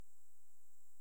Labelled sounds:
Dark Bush-cricket (Pholidoptera griseoaptera)
- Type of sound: calling song
- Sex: male
- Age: adult
- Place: Vaals, Vijlen, Groenenweg, Netherlands
- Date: 2017-09-17 06:30